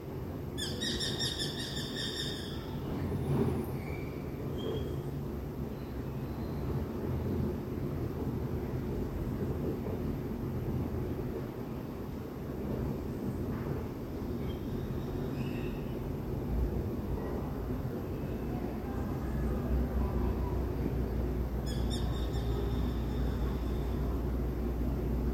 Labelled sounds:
Bat Falcon (Falco rufigularis)
- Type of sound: call, flight call
- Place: Araraquara, Araraquara, São Paulo, Brazil
- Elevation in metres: 650
- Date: 2023-07-27 11:42
- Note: Sound recorded from inside my apartment, in the urban area of the city. Initially, I thought it was a Falco femoralis, but after hearing sounds of other falcons, I think it could be a Falco rufigularis. The BirdNET app identified it as Falco rufigularis as well. I send it for possible help from the community and thank you in advance